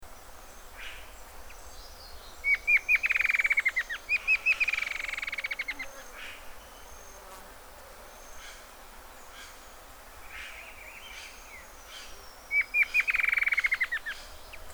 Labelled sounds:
Rufous-margined Antwren (Herpsilochmus rufimarginatus)
- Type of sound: song
- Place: Forestal Belga (Cruce Caballero), San Pedro, Misiones, Argentina
- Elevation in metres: 420
- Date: 2019-10-17 10:00
- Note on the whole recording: BLL530-31 "AVES ARGENTINAS/AOP Inventario Fauna"